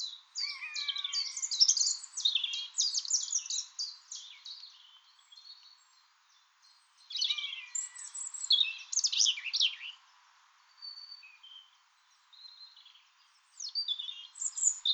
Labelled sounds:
European Robin (Erithacus rubecula)
- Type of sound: song